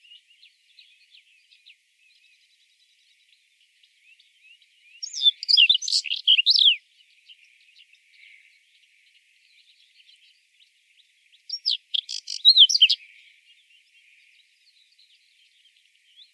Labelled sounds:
Whinchat (Saxicola rubetra)
- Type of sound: song